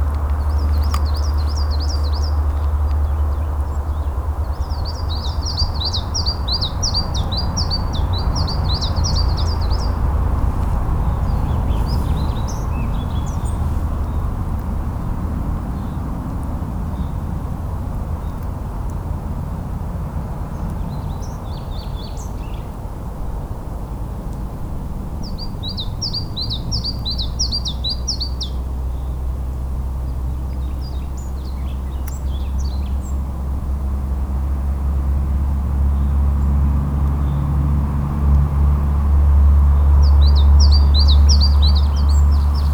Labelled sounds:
Common Chiffchaff (Phylloscopus collybita)
- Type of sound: song